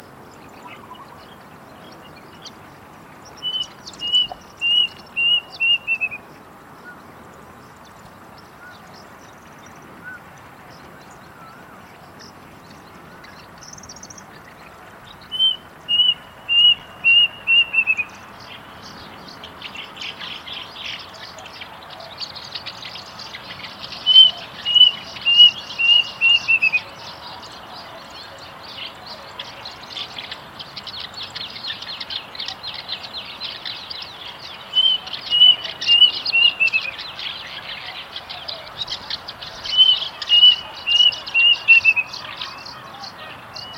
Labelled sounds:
Plaintive Cuckoo (Cacomantis merulinus)
- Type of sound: song
- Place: Lat Krabang, Thailand
- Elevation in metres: 0
- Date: 2019-03-23 07:00